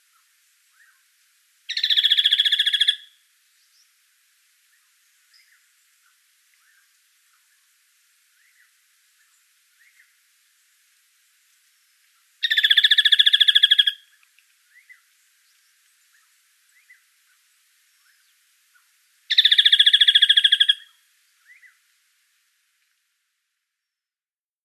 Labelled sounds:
Chusquea Tapaculo (Scytalopus parkeri)
- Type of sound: call
- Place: Cajanuma, Podocarpus NP, Ecuador
- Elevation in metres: 2500
- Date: 2014-12-18 08:00